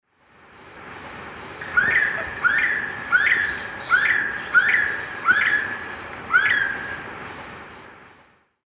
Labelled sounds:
Rufous-breasted Wood Quail (Odontophorus speciosus)
- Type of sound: call, song
- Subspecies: soderstromii
- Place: Napo: km 11.6 Narupa-Loreto road, Ecuador
- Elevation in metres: 1350
- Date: 1997-08-03 07:00